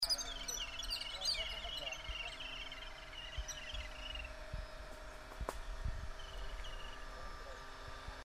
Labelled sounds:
Yellow-billed Babbler (Argya affinis)
- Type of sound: call
- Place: Anaikatti, Coimbatore, Tamil Nadu, India
- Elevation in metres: 650
- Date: 2017-12-29 10:00